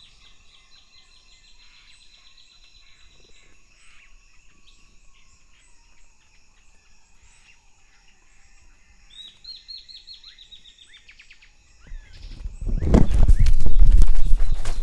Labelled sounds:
Dot-winged Antwren (Microrhopias quixensis)
- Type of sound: song